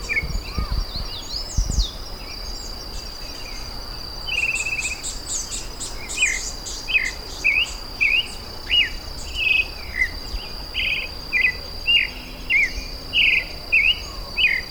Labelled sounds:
Creamy-bellied Thrush (Turdus amaurochalinus)
- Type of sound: song